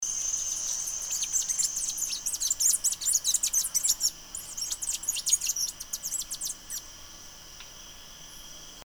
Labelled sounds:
Bay-headed Tanager (Tangara gyrola)
- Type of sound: song
- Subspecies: deleticia
- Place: RNA Arrierito Antioqueño, Anorí, Antioquia, Colombia
- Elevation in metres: 1400
- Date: 2011-06-18 13:30